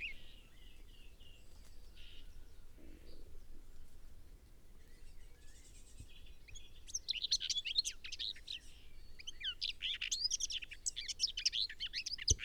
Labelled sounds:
Common Whitethroat (Curruca communis)
- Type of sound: song